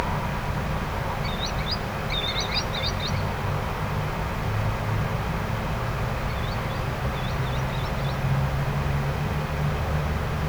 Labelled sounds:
Green Sandpiper (Tringa ochropus)
- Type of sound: nocturnal flight call
- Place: Châlons-en-Champagne, Marne, Grand Est, France
- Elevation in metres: 80
- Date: 2021-08-21 06:00